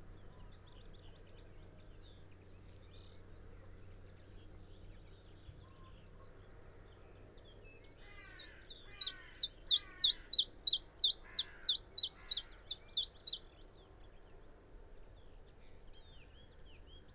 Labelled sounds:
Common Chiffchaff (Phylloscopus collybita)
- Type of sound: song